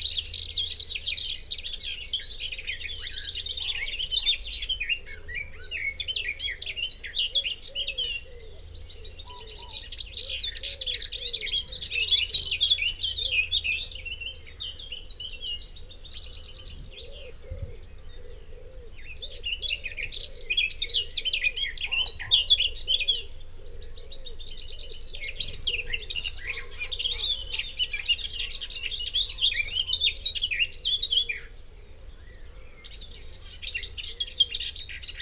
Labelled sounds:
Garden Warbler (Sylvia borin)
- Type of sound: song